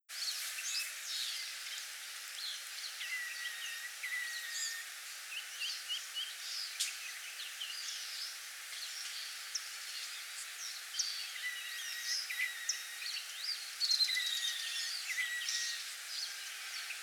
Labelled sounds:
Northern Fiscal (Lanius humeralis)
- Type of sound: song
- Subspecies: humeralis
- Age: adult
- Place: Bowling Green, Muthaiga Country Club, Muthaiga, Nairobi County, Kenya
- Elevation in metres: 1700
- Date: 2023-03-18 16:22
- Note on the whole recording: Bird calling from low branch in acacia tree, golf course. Recording amplified, notch filter at 1000 kHz and high pass filters to reduce traffic noise using Audacity